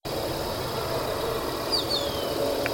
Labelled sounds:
Plumbeous Kite (Ictinia plumbea)
- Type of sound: song
- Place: Rosário Oeste, Mato Grosso, Brazil
- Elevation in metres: 200
- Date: 2013-11-21 17:30